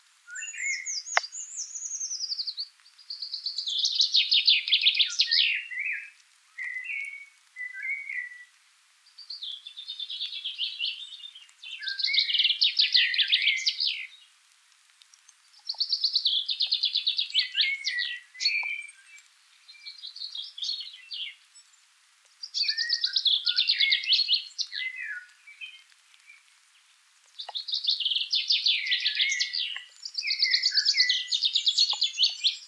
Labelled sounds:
Common Chaffinch (Fringilla coelebs)